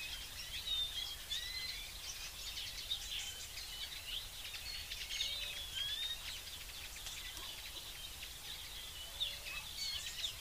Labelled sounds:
Common Linnet (Linaria cannabina)